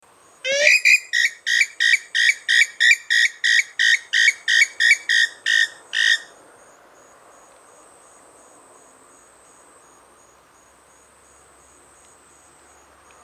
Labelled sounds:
Western Swamphen (Porphyrio porphyrio)
- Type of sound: call
- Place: Sos Alinos, Sardegna, Italy
- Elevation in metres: 0
- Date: 2018-08-12